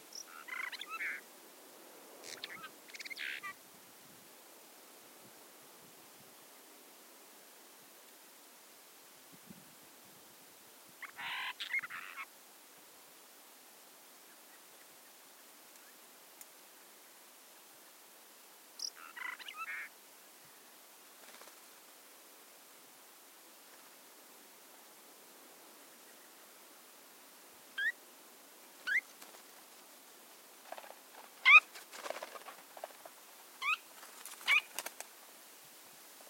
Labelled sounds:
Phainopepla (Phainopepla nitens)